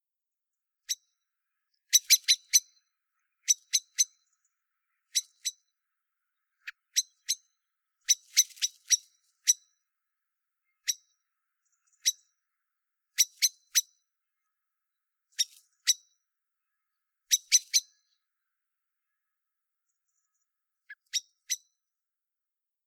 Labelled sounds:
Common Blackbird (Turdus merula)
- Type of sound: call
- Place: Essen-Werden, Ruhrgebiet, Nordrhein-Westfalen, Germany
- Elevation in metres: 90
- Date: 2017-02-03 18:02